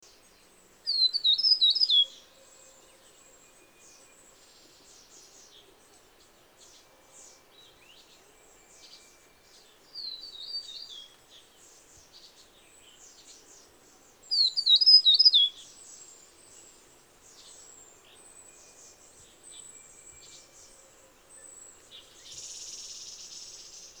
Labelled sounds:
Huet's Fulvetta (Alcippe hueti)
- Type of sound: call, song
- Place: Yunyangshan, Chaling County, Zhuzhou, Hunan Province, China
- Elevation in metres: 170
- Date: 2014-05-06 08:00
- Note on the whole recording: same 2 individuals as XC304698